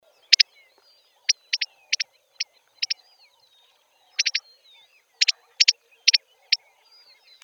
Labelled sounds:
African Firefinch (Lagonosticta rubricata)
- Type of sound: alarm call
- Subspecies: rubricata
- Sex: male
- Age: adult
- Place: Mbombela (near Hazyview), Ehlanzeni, Mpumalanga, South Africa
- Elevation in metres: 500
- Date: 1974-03-17 08:30